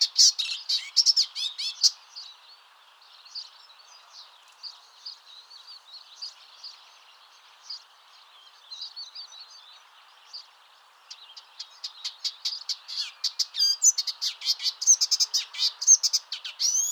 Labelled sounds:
Western Olivaceous Warbler (Iduna opaca)